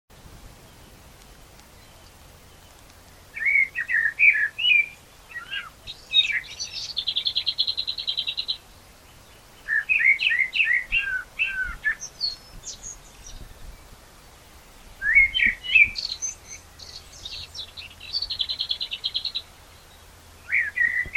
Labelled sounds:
Common Blackbird (Turdus merula)
- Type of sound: song
- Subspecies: aterrimus
- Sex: male
- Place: Martviloto, Strelcha, Pazardzhik Province, Bulgaria
- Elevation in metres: 480
- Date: 2015-05-19 14:48